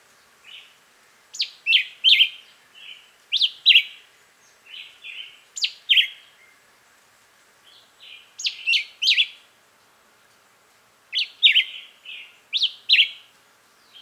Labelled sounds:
Black-whiskered Vireo (Vireo altiloquus)
- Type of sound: song